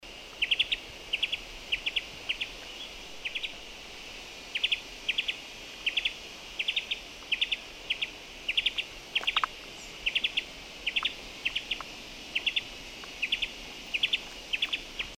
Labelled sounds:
Tooth-billed Tanager (Piranga lutea)
- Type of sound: call
- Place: Altos del Torreón, Altos de Cerro Azul, Panama
- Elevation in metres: 800
- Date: 2012-02-22